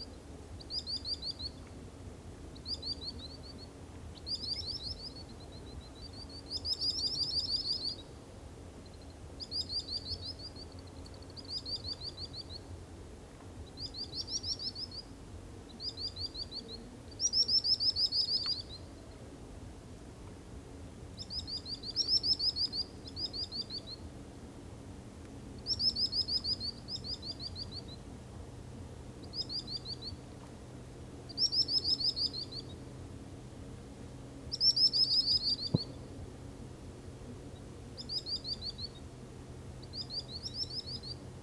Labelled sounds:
Common Sandpiper (Actitis hypoleucos)
- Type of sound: call